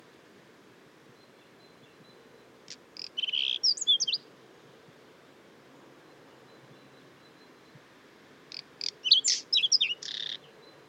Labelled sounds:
Whinchat (Saxicola rubetra)
- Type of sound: imitation, song
- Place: Coronation Plantation, Ireland
- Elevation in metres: 320
- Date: 2021-05-26 9:00